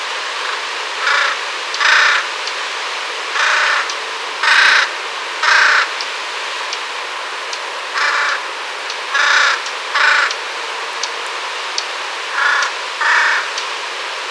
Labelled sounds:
Carrion Crow (Corvus corone)
- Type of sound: call
- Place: Baikal Ringing Station, Tankhoy, Irkutsk, Russian Federation
- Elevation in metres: 440
- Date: 2018-05-24 10:21